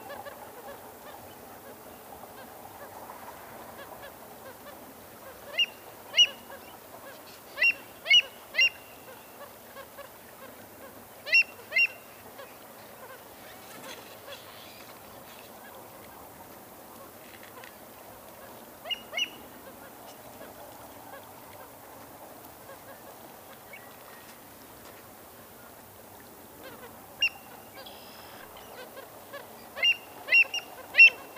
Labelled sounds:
American Avocet (Recurvirostra americana)
- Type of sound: call